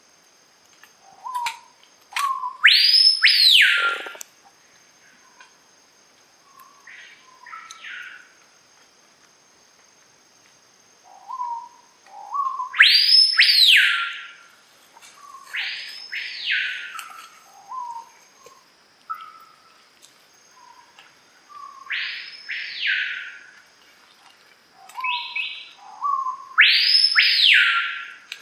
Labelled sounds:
Screaming Piha (Lipaugus vociferans)
- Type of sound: song
- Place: Araguaína, State of Tocantins Campus UFT, Brazil
- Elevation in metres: 260
- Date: 2019-07-18 7:29